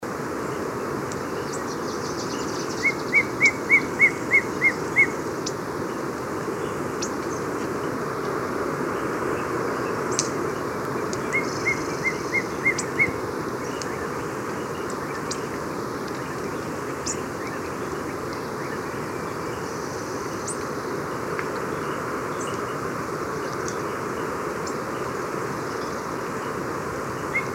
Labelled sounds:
Smoky Bush Tyrant (Myiotheretes fumigatus)
- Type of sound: call
- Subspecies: fumigatus
- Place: Morona-Santiago: Tambo de Ashilán, upper Río Upano, Ecuador
- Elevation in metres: 3150
- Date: 1993-02-17 06:45